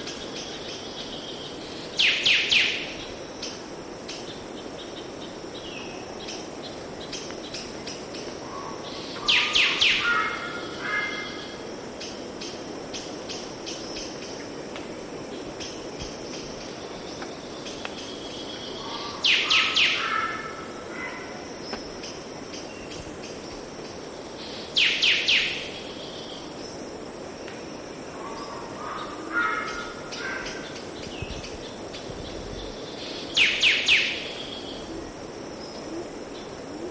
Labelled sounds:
Sooty Thicket Fantail (Rhipidura threnothorax)
- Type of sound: song